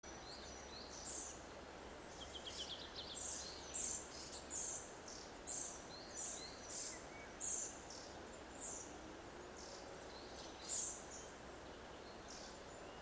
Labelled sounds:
Long-tailed Tit (Aegithalos caudatus)
- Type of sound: call
- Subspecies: alpinus
- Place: Lerik, Ardabil Province, Azerbaijan
- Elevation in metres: 1100
- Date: 2019-04-05 18:30